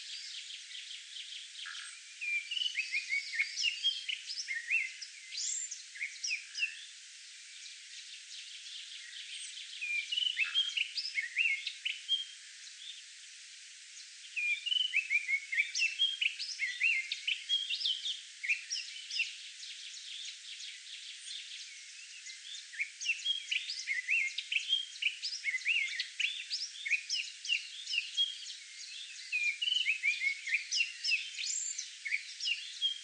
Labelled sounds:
Abyssinian Thrush (Turdus abyssinicus)
- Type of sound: song